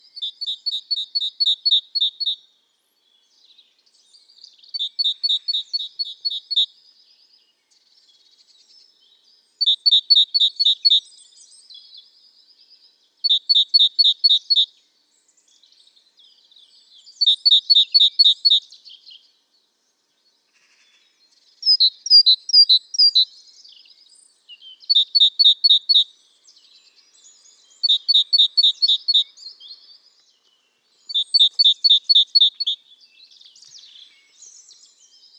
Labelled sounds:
Great Tit (Parus major)
- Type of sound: song
- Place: Ville-d'Avray, Hauts-de-Seine, Île-de-France, France
- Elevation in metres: 150
- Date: 2020-03-18 07:00